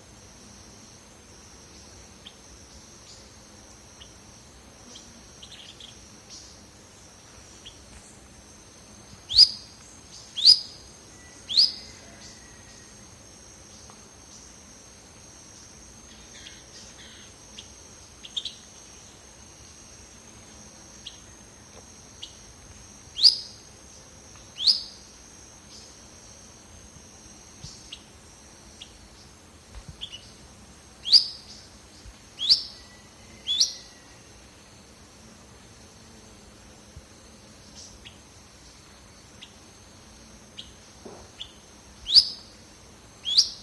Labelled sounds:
Yellow-olive Flatbill (Tolmomyias sulphurescens)
- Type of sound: song